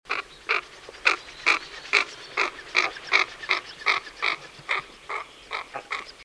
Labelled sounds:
Common Goldeneye (Bucephala clangula)
- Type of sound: alarm call, flight call
- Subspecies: clangula
- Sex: female
- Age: adult
- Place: Great Britain, Highland Council, Scotland, United Kingdom
- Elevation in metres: 240
- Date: 2020-04-28 09:13
- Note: Female in flight and calling